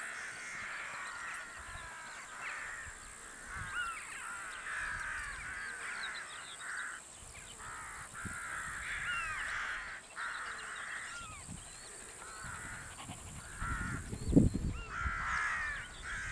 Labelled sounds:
Rook (Corvus frugilegus)